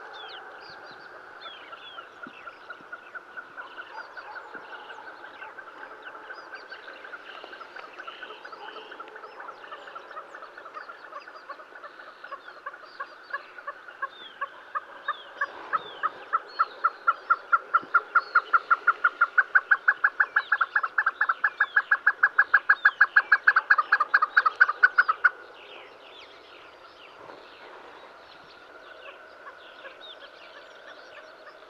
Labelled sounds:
Przevalski's Partridge (Alectoris magna)
- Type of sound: song